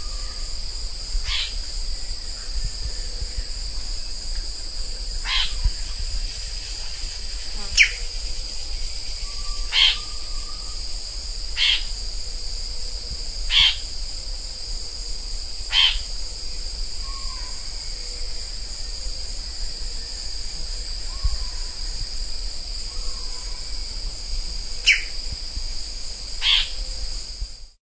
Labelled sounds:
White-lined Antbird (Myrmoborus lophotes)
- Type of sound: call